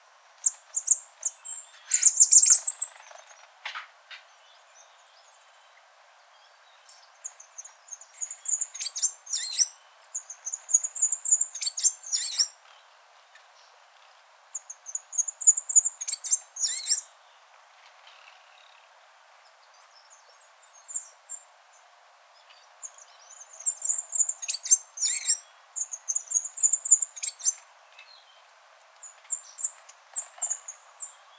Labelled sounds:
Blue-winged Mountain Tanager (Anisognathus somptuosus)
- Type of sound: call, song
- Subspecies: cyanopterus
- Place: Mindo (near Rancho del Medio), Cantón San Miguel de Los Bancos, Pichincha, Ecuador
- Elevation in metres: 1900
- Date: 2023-08-04 11:30
- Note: at least 2 inds. together; song and a few different calls types